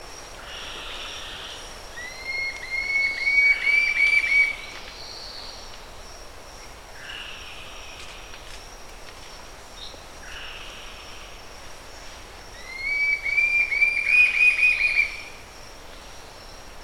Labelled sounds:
Curve-billed Scythebill (Campylorhamphus procurvoides)
- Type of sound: song
- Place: Lower escalera, Bolivar, Venezuela
- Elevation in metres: 200
- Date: 2002-08-02 10:00
- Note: ID certainty 100%. (Archiv. tape 158 side B track 10 seq. A)